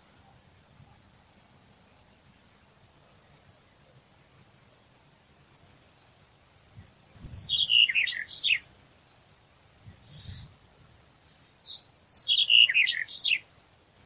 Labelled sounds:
Black-headed Bunting (Emberiza melanocephala)
- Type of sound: song